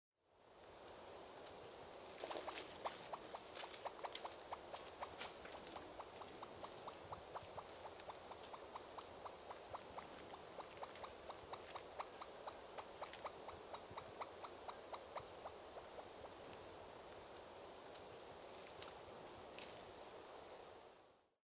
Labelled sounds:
Ruffed Grouse (Bonasa umbellus)
- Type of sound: call
- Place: Forest Road 152 area, off of Gunflint Trail, Superior National Forest (near Grand Marais), Cook County, Minnesota, United States
- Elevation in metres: 550
- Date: 2014-10-19 17:21
- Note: it was standing under an arch created by a small pine tree with its top broken and toppled over, it was annoyed that I passed its spot and it walked away making faint agitated calls